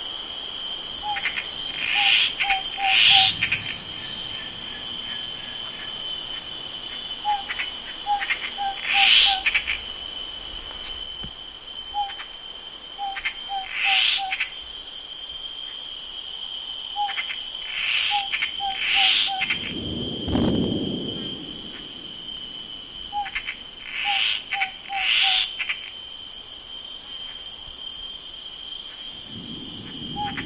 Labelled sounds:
Fluffy-backed Tit-Babbler (Macronus ptilosus)